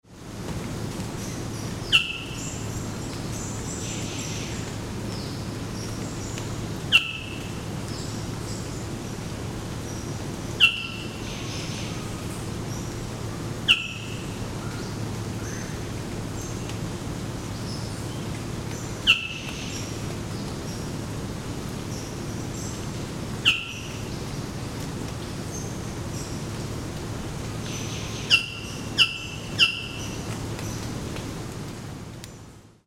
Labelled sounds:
Magnificent Bird-of-paradise (Diphyllodes magnificus)
- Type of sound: call
- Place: Baia River, Western Province, Papua New Guinea
- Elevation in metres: 350
- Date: 2008-02-14 8:00